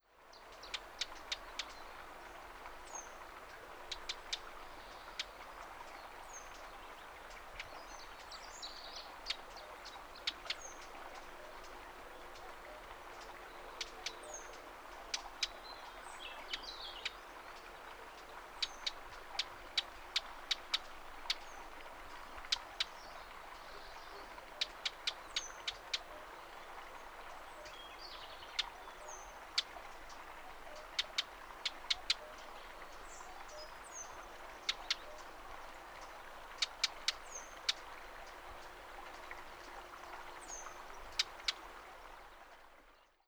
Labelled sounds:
Eastern Subalpine Warbler (Curruca cantillans)
- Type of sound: call
- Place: Tierra de Tábara (near Tábara), Zamora, Castile and León, Spain
- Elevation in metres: 750
- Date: 2023-04-03 19:18